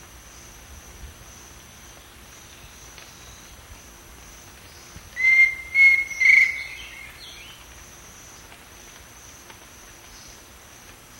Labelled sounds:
Pheasant Cuckoo (Dromococcyx phasianellus)
- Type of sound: song